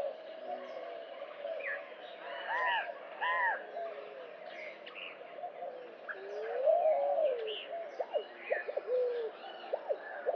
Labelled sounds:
Red-billed Pigeon (Patagioenas flavirostris)